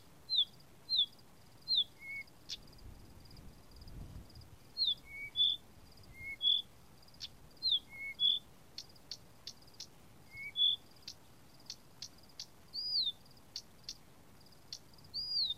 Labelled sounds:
Blyth's Reed Warbler (Acrocephalus dumetorum)
- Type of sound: song